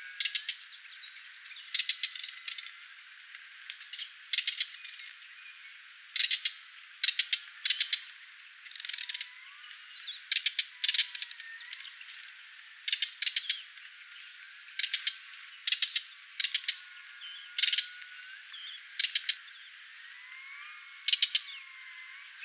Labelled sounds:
Malagasy Brush Warbler (Nesillas typica)
- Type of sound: call